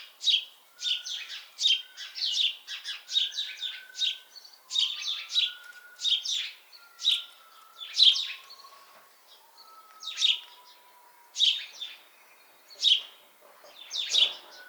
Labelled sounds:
House Sparrow (Passer domesticus)
- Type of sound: song